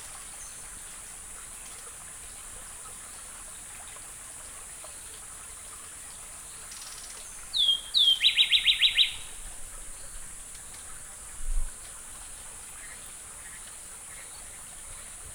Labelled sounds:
White-breasted Wood Wren (Henicorhina leucosticta)
- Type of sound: song